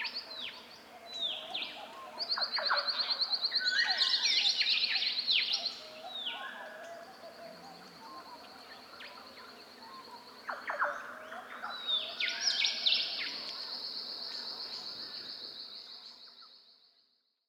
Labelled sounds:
Rufous Whistler (Pachycephala rufiventris)
- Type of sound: song